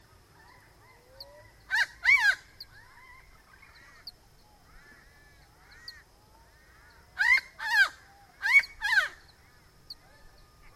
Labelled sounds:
Cuban Crow (Corvus nasicus)
- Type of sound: call
- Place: 3km south of Najasa, Camaguey, Cuba
- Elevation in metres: 123
- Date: 2010-12-08 17:40
- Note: perched calls